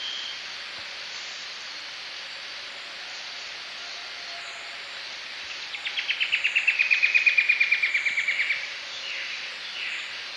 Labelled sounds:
White-flanked Antwren (Myrmotherula axillaris)
- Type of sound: song